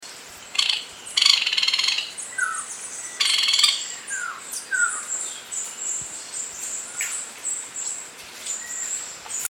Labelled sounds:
Red-crowned Woodpecker (Melanerpes rubricapillus)
- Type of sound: call
- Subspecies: subfusculus
- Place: Coiba Island, Panama
- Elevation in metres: 10
- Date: 2016-12-24